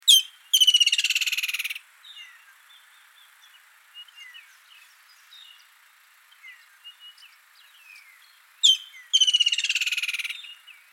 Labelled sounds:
Woodland Kingfisher (Halcyon senegalensis)
- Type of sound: song
- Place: Kruger NP, South Africa
- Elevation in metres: 280
- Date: 2019-01-04 09:13